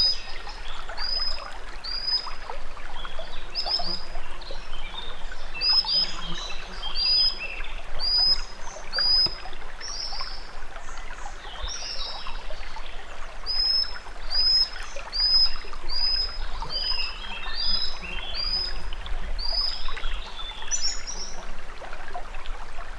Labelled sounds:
Common Sandpiper (Actitis hypoleucos)
- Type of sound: alarm call